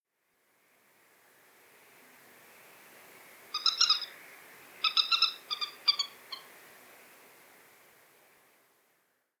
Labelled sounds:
Common Moorhen (Gallinula chloropus)
- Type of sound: flight call, nocturnal flight call
- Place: Arnhem, Arnhem, Gelderland, Netherlands
- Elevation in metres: 10
- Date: 2018-06-11 02:42